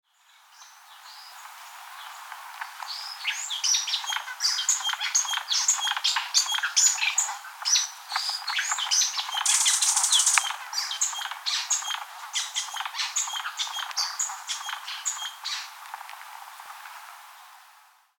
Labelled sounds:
Curve-winged Sabrewing (Pampa curvipennis)
- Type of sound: song
- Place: Sierra de Ocotitlan, Mexico
- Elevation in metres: 1300
- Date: 2016-03-01 12:00
- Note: "rattle" alarm of a second bird in the middle of the cut